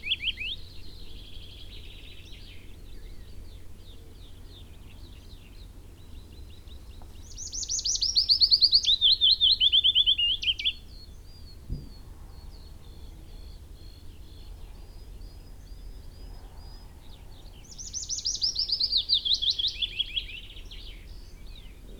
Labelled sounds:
Willow Warbler (Phylloscopus trochilus)
- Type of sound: song